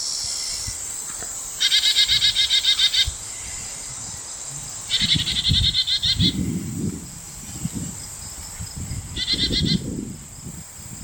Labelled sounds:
Carolina Chickadee (Poecile carolinensis)
- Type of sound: call
- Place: Green Township (near Cincinnati), Hamilton County, Ohio, United States
- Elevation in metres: 260
- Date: 2021-09-07 11:00